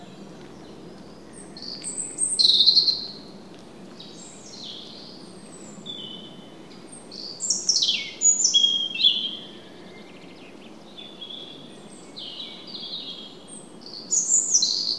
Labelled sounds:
European Robin (Erithacus rubecula)
- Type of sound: song
- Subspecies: rubecula
- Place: Offenbach (near Langen (Hessen)), Darmstadt, Hessen, Germany
- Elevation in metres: 100
- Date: 2018-05-15 12:00
- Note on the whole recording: Singing from an open branch in subcanopy of fairly open oak-beech woodland, c. 9 m above ground